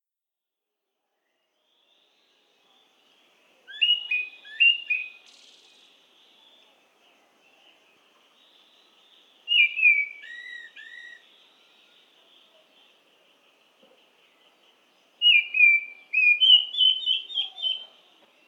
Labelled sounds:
Grey-winged Blackbird (Turdus boulboul)
- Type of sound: song
- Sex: male
- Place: Mangnam, South Sikkim, Sikkim, India
- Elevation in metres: 1200
- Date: 2022-04-23 16:30